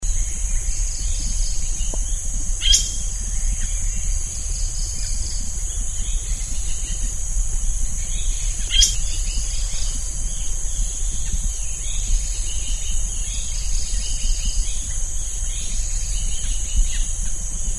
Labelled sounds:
Buff-vented Bulbul (Iole crypta)
- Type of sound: call
- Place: Johor, Panti Forest Reserve, Ridge Trail, Malaysia
- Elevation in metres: 48
- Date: 2010-10-25 09:12